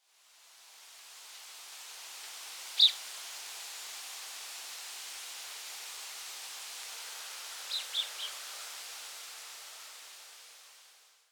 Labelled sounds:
Richard's Pipit (Anthus richardi)
- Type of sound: flight call, nocturnal flight call
- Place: Arnhem, Arnhem, Gelderland, Netherlands
- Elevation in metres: 10
- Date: 2019-10-23 01:37